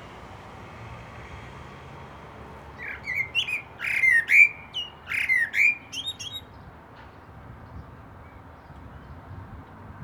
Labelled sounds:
Common Blackbird (Turdus merula)
- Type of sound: song